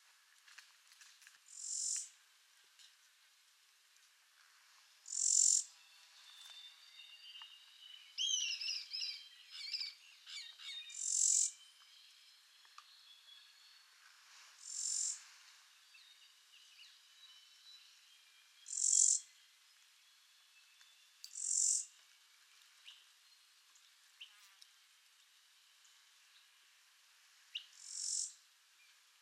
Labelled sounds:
Crescent-chested Warbler (Oreothlypis superciliosa)
- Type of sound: song